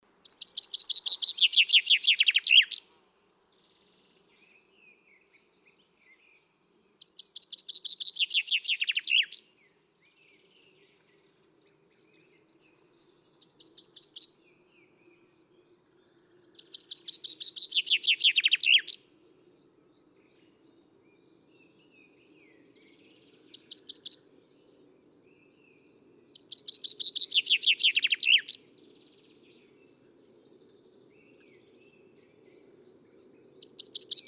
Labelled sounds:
Common Chaffinch (Fringilla coelebs)
- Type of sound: song
- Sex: male
- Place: Coll del Bruc, Anoia, Catalunya, Spain
- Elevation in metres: 650
- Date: 2017-05-24 08:30